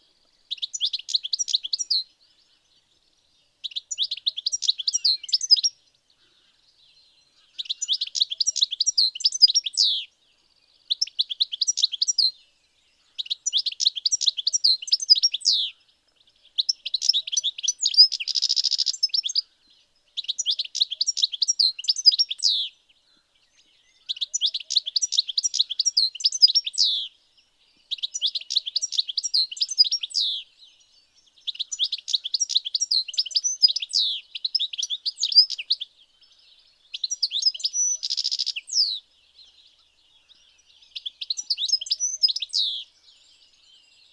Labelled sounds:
European Goldfinch (Carduelis carduelis)
- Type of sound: song
- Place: Arboussols, Pyrénées-Orientales, Occitanie, France
- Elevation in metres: 600
- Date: 2019-04-06 08:00